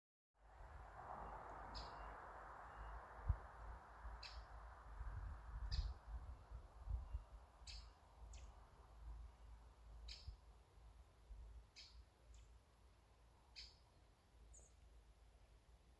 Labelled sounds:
Great Spotted Woodpecker (Dendrocopos major)
- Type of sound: call
- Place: Casali del Manco, Province of Cosenza, Calabria, Italy
- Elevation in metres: 1400
- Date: 2021-11-06 11:42